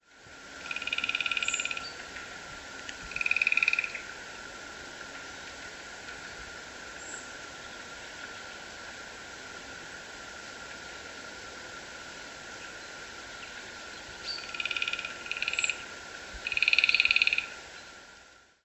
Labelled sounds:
Lesser Spotted Woodpecker (Dryobates minor)
- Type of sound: drumming
- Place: Gothenburg, Gothenburg Municipality, Västra Götaland County, Sweden
- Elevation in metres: 90
- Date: 2022-03-22 07:20